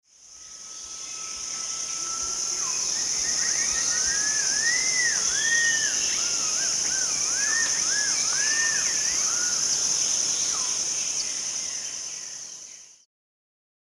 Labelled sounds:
Little Green Pigeon (Treron olax)
- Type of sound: song
- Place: Malua Forest Reserve, Sabah, Borneo, Malaysia
- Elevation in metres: 240